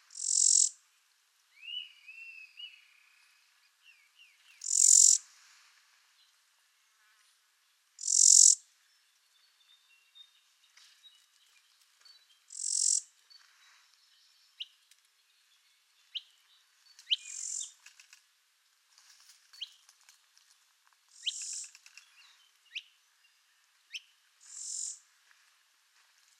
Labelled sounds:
Crescent-chested Warbler (Oreothlypis superciliosa)
- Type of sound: song